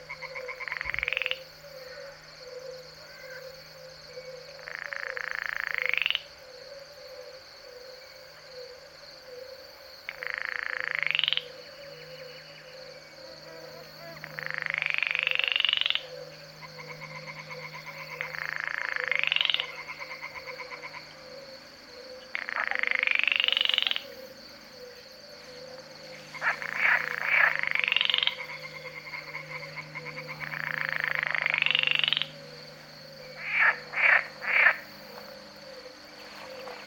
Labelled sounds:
Baillon's Crake (Zapornia pusilla)
- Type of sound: song
- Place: Nagypirit, Ajkai, Veszprém, Hungary
- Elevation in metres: 120
- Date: 2015-06-08 23:00